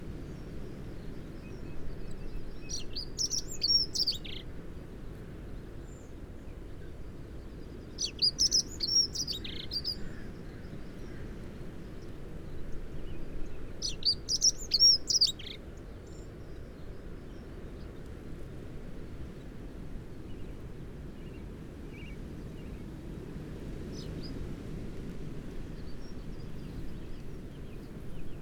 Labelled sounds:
Dunnock (Prunella modularis)
- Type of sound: song
- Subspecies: occidentalis
- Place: Ryedale District, (near Helperthorpe), North Yorkshire, England, United Kingdom
- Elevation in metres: 80
- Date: 2019-03-17 05:37